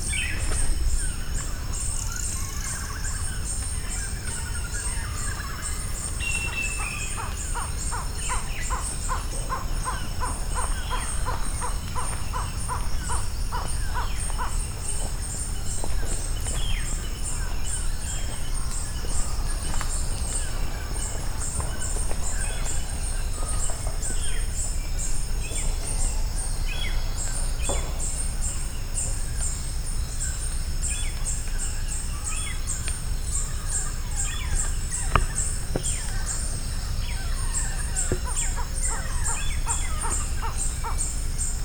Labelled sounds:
Slaty-tailed Trogon (Trogon massena)
- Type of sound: song